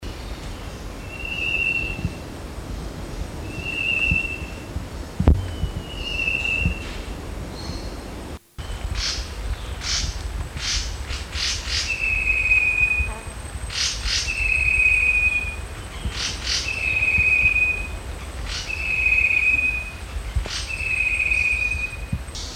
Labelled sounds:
White-capped Monarch (Monarcha richardsii)
- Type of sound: call, song
- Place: Ranongga, Western Province, Solomon Islands
- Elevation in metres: 150
- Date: 2006-12-14 15:30
- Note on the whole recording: Not seen. Tape ref. B 152-154, 158-160, -165